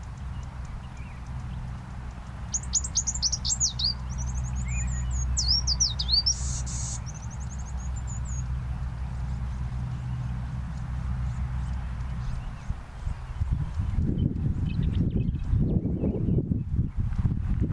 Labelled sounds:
Fairy Flycatcher (Stenostira scita)
- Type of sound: call
- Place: Brandkop, Pellisier, Bloemfontein, Free State, South Africa
- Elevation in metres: 1500
- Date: 2021-12-16 14:30